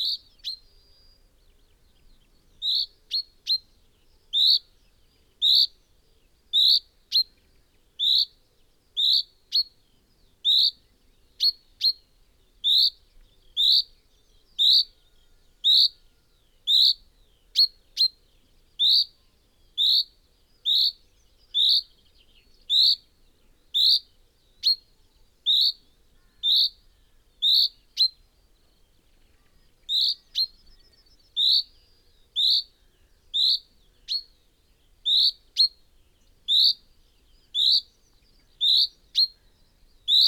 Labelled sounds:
Common Chaffinch (Fringilla coelebs)
- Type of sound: call